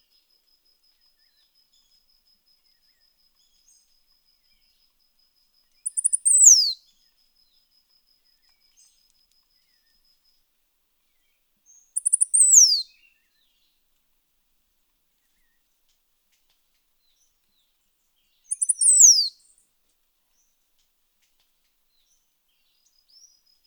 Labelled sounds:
Yellow-throated Tanager (Iridosornis analis)
- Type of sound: song